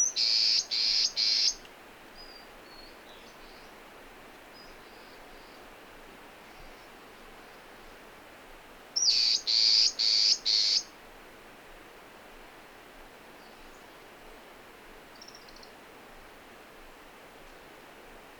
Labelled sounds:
Rufous-tailed Antbird (Drymophila genei)
- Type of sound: song